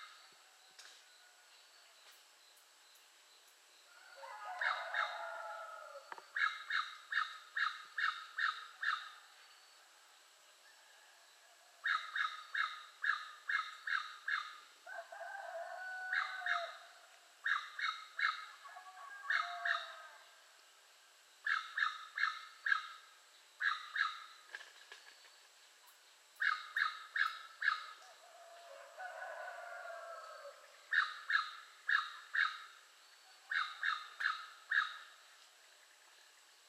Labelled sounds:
Black-throated Magpie-Jay (Calocitta colliei)
- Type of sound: call